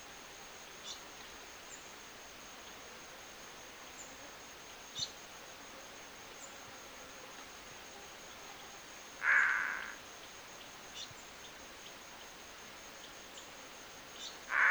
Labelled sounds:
Barred Antshrike (Thamnophilus doliatus)